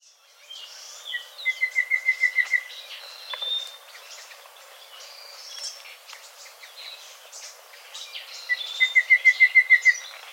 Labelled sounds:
Rufous-fronted Babbler (Cyanoderma rufifrons)
- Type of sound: song
- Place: Chinese Cemetery, Doi Angkhang, Thailand
- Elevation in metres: 1625
- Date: 2014-01-29 10:30
- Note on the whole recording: A number of unidentified flycatchers and warblers in the background